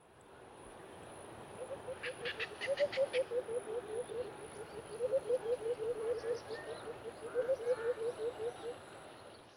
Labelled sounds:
Senegal Coucal (Centropus senegalensis)
- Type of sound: song
- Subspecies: senegalensis
- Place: Cotonou, Littoral, Benin
- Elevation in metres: 2
- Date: 2015-11-01 09:00
- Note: Two birds (presumably a pair) duetting. Not sure about the id of the harsh calls at start of recording - suggestions welcome. In small marsh near the beach